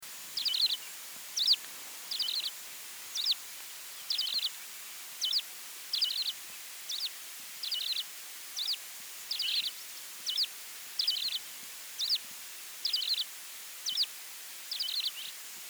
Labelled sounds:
Fischer's Sparrow-Lark (Eremopterix leucopareia)
- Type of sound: song
- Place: Road past Engikaret, Monduli, Arusha Region, Tanzania
- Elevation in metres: 1400
- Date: 2017-11-12 09:37